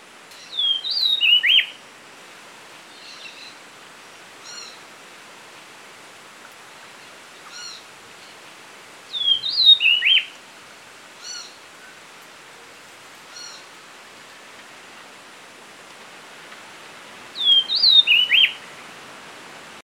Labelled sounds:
Spot-breasted Wren (Pheugopedius maculipectus)
- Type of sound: song